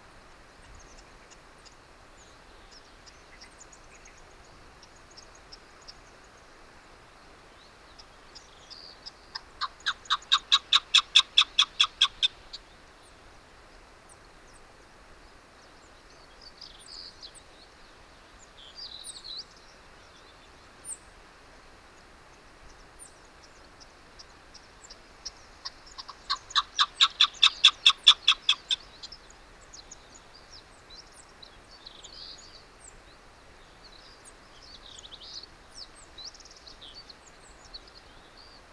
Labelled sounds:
Chukar Partridge (Alectoris chukar)
- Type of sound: call